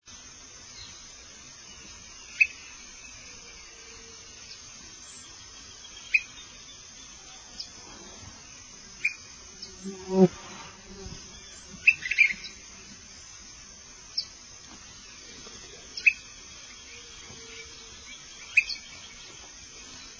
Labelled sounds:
Brown-crested Flycatcher (Myiarchus tyrannulus)
- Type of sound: call, song
- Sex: female, male
- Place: Estancia S. Juan Poriahu, Corrientes -27.42, -57.11, Argentina
- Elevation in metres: 70
- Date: 1998-04-10 09:00
- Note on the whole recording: Songs and calls of a single flycatcher. Open native woodland